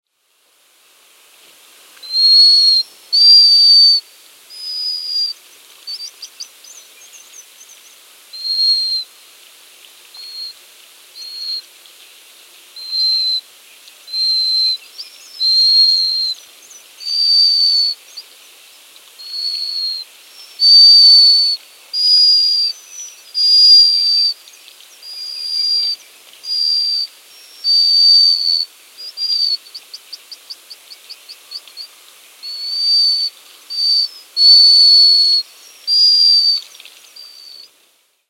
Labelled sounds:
Black Guillemot (Cepphus grylle)
- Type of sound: call
- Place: Ardrossan, United Kingdom
- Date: 2003-06-03
- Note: Calls from nest recess in harbour wall